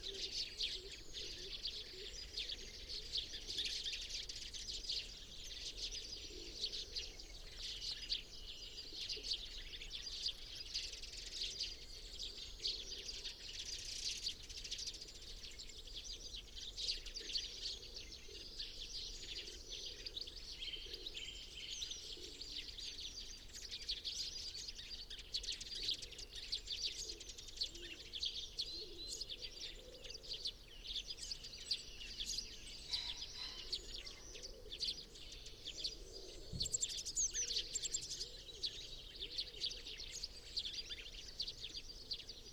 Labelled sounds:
Eurasian Tree Sparrow (Passer montanus)
- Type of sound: call